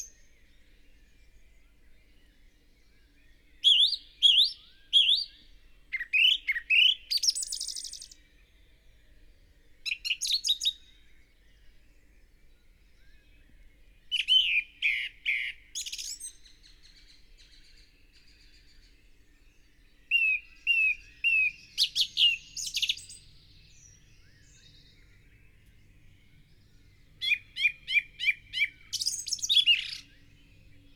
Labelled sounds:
Song Thrush (Turdus philomelos)
- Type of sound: song